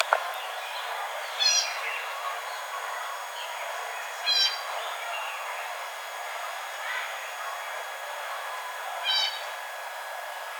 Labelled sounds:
Grey-backed Camaroptera (Camaroptera brevicaudata)
- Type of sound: call
- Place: Arusha, Arusha, Arusha Region, Tanzania
- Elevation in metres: 1500
- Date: 2018-06-08 17:00
- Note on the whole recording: In the garden of our lodge, in Aruscha. Maybe Tricholaema diademata ? Thank you for help. Bernard ID by Jacques Girard